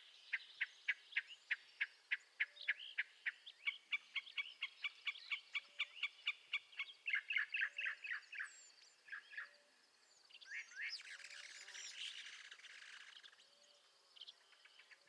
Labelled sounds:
Northern Mockingbird (Mimus polyglottos)